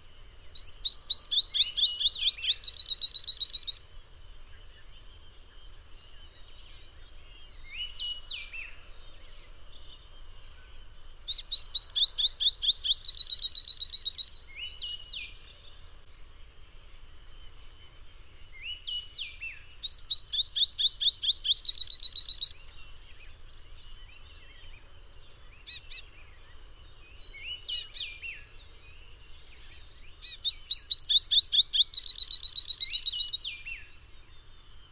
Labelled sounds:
Morelet's Seedeater (Sporophila morelleti)
- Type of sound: song